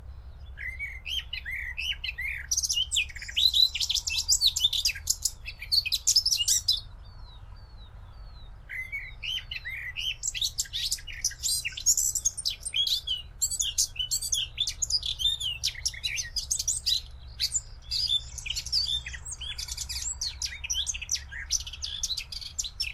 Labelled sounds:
Eurasian Blackcap (Sylvia atricapilla)
- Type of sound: song
- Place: Dahme-Spreewald (near Heidesee), Brandenburg, Germany
- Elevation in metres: 40
- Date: 2020-05-08 07:27